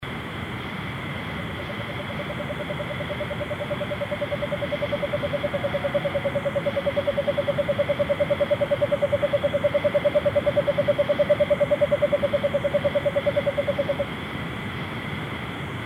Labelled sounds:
Yungas Screech Owl (Megascops hoyi)
- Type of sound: song
- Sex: male
- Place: Chuquisaca: SSE Portillo, Bolivia
- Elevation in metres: 2600
- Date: 1995-04-09
- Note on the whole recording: Collected (ZMUC 91964). Tall Podocarpus forest. Ref.: NK CXIIA 99-107. Same bird as XC 19532